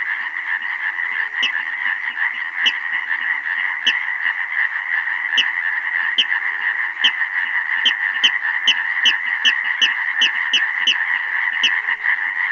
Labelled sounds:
Water Rail (Rallus aquaticus)
- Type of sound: song